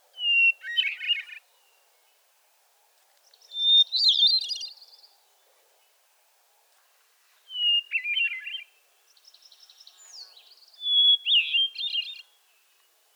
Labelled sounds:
Hermit Thrush (Catharus guttatus)
- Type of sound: song